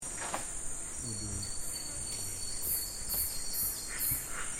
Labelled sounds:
Gabon Batis (Batis minima)
- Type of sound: song
- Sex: male
- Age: adult
- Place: Lobeke National park, Gran Savanna camp, Cameroon
- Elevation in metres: 400
- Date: 2019-03-14 17:00
- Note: Same male as XC506936, but two minutes later